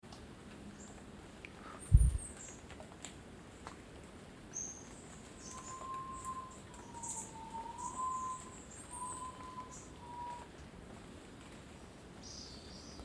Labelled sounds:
Black Tinamou (Tinamus osgoodi)
- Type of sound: song
- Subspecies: hershkovitzi
- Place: Napo: Narupa, Ecuador
- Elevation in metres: 1200
- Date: 2022-03-03 09:55